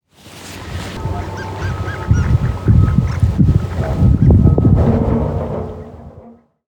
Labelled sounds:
Harlequin Duck (Histrionicus histrionicus)
- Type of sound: call
- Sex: male
- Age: adult
- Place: Cape Nome, Nome Census Area, Alaska, United States
- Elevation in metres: 80
- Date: 2023-06-03 7:48
- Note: 2 males and 2 females vocalizing with wind and heavy machinery in background